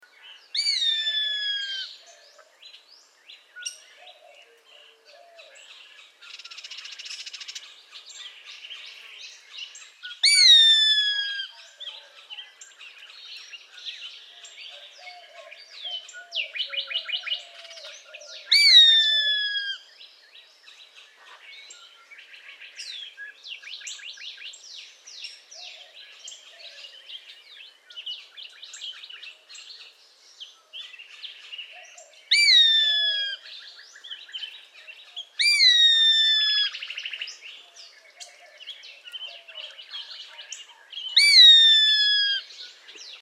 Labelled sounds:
Grey Hawk (Buteo plagiatus)
- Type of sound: call
- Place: Arroyo Uvalama, Álamos, Sonora, Mexico
- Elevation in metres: 400
- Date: 2019-07-27 07:15
- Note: adult near nest